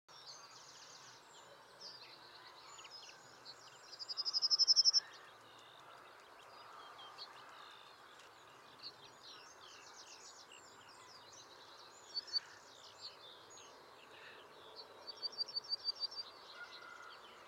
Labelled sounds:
Yellowhammer (Emberiza citrinella)
- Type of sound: call, song
- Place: Dover District (near Ash), Kent, England, United Kingdom
- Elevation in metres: 0
- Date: 2016-04-02 08:00
- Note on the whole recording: Hedgerow in arable marshland. Roland R-26 and wildtronics mono dish